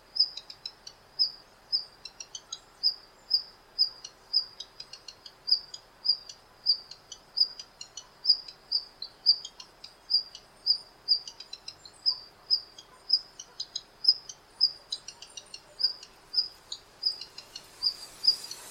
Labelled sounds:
Black Redstart (Phoenicurus ochruros)
- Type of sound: call